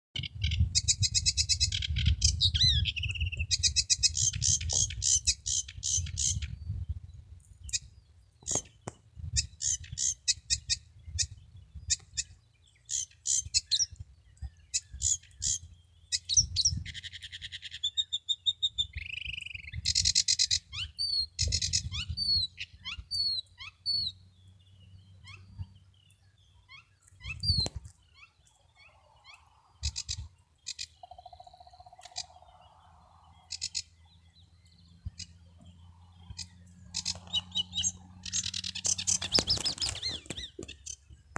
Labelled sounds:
Sedge Warbler (Acrocephalus schoenobaenus)
- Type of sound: song
- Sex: male
- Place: Sânpaul, Martinis, Harghita County, Romania
- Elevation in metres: 481
- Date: 2022-04-16 08:36